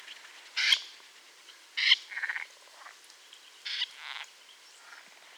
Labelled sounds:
Common Snipe (Gallinago gallinago)
- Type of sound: call, flight call
- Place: Rogliano, Haute-Corse, Corse, France
- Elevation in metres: 0
- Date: 2019-04-12 07:00